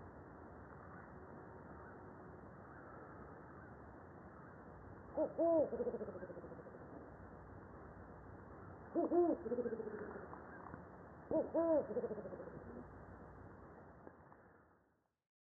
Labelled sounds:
Lesser Horned Owl (Bubo magellanicus)
- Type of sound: song